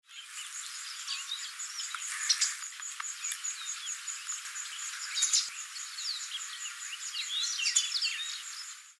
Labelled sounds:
Yellow-spotted Bush Sparrow (Gymnoris pyrgita)
- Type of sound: call
- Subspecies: pyrgita
- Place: Gwassi Hills (eastern foothills), Nyanza, Kenya
- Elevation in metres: 1300
- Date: 2014-11-06 14:30
- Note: A series of three double-notes with a spitted quality. Woodland and bush on a hillside just to the west of the main park gate. Some shortening of intervals